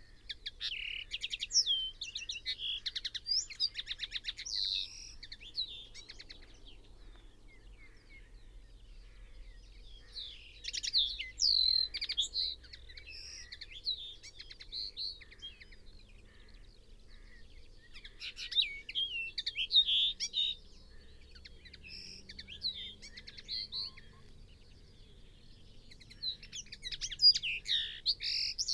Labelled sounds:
Common Linnet (Linaria cannabina)